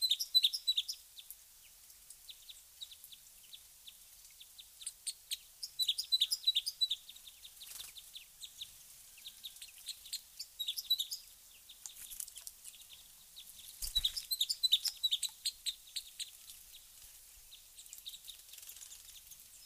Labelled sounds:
Red Crossbill (Loxia curvirostra)